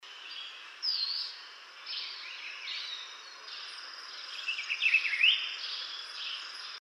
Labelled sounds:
Greenish Elaenia (Myiopagis viridicata)
- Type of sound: call
- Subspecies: pacifica
- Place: Paval, Chiapas, Mexico
- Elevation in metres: 500
- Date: 2015-03-29 07:24